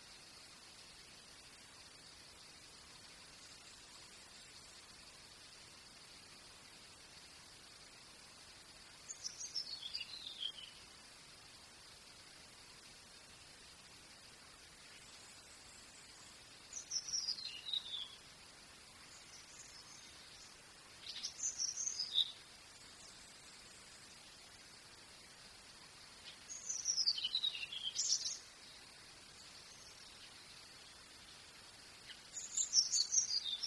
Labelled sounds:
Fulvous-chested Jungle Flycatcher (Cyornis olivaceus)
- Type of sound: song